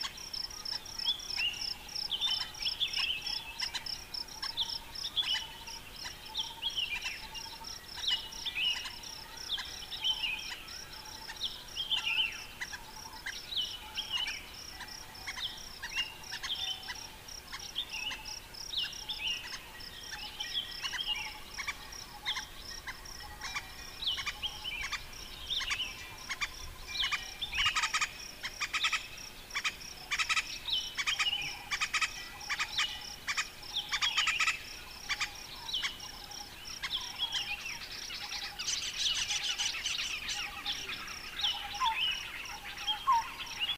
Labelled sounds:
Black-headed Woodpecker (Picus erythropygius)
- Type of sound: call